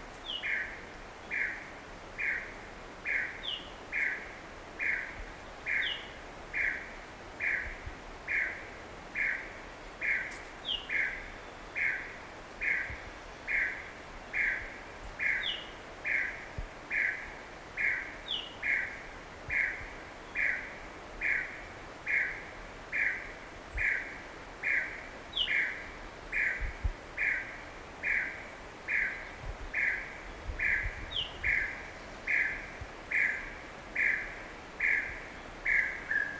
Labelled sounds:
Tawny-breasted Tinamou (Nothocercus julius)
- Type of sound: song